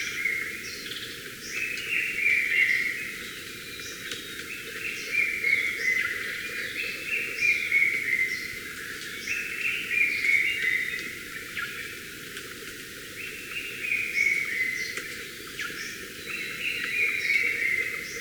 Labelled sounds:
Barred Long-tailed Cuckoo (Cercococcyx montanus)
- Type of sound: song